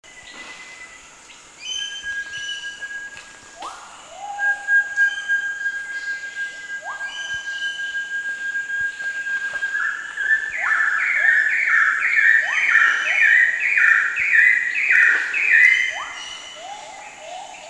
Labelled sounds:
Green-legged Partridge (Tropicoperdix chloropus)
- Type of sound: song
- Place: Ban Krang, KM 15-18, Kaeng Krachan NP, Phetchaburi, Thailand
- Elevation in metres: 320
- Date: 2014-03-14 07:45